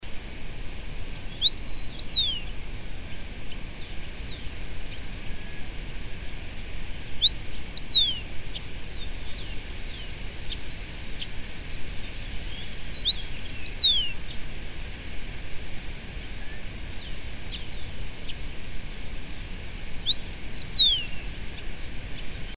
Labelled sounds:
Rufous-collared Sparrow (Zonotrichia capensis)
- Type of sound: song
- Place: Humedal Laguna del Neuta, Soacha, Cundinamarca, Colombia
- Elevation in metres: 2600
- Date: 2003-05-24